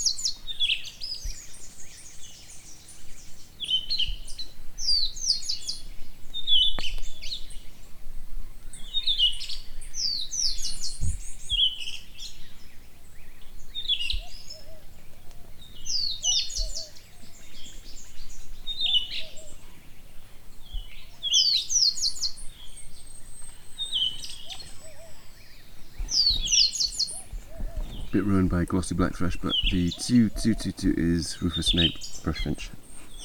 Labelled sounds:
Bolivian Brushfinch (Atlapetes rufinucha)
- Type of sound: song